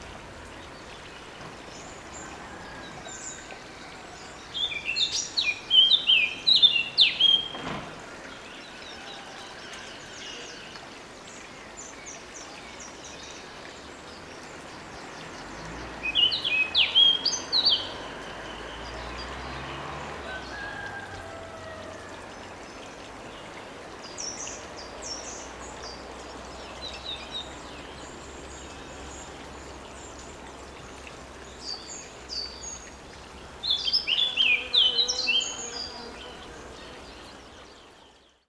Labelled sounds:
Eurasian Blackcap (Sylvia atricapilla)
- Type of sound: song